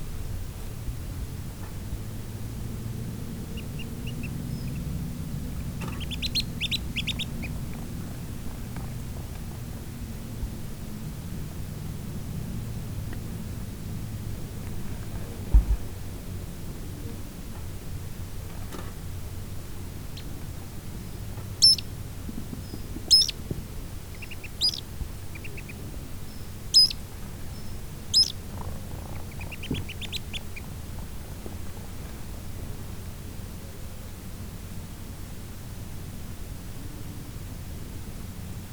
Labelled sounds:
Straight-billed Earthcreeper (Ochetorhynchus ruficaudus)
- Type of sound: call